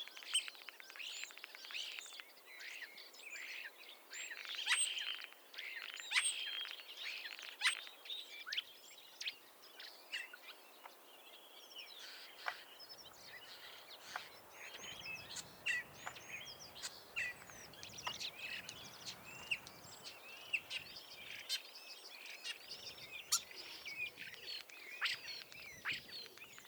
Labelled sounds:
Common Starling (Sturnus vulgaris)
- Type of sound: song